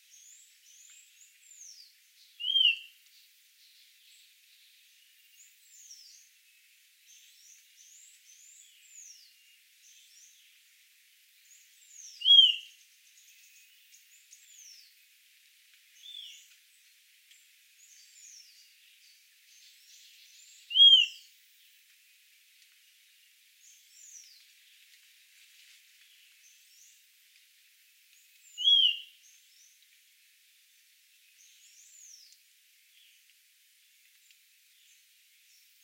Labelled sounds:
Ochre-fronted Antpitta (Grallaricula ochraceifrons)
- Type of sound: song
- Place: Garcia Trail, Abra Patricia, Peru
- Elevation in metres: 1900
- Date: 2015-06-22 07:00